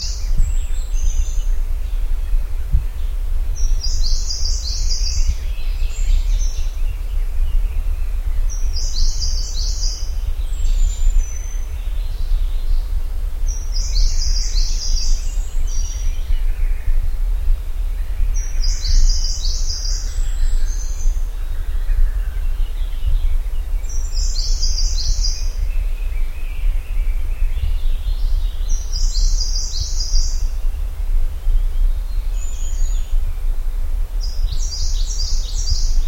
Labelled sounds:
Snowy-browed Flycatcher (Ficedula hyperythra)
- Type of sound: song
- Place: Hunan province, Ba Da Gong Shan, China
- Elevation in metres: 1500
- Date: 2011-06-04
- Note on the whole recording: singing behind Phylloscopus claudiae